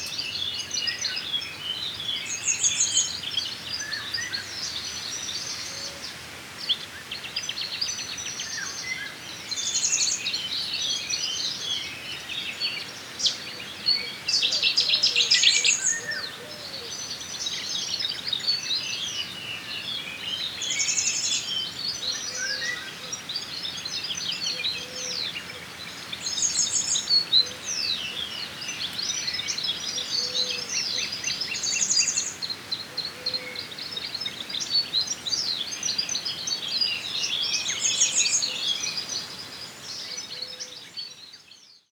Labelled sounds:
Grey Wagtail (Motacilla cinerea)
- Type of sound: song